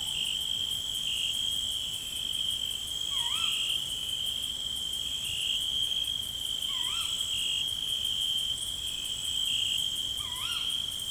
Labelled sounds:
Tawny Owl (Strix aluco)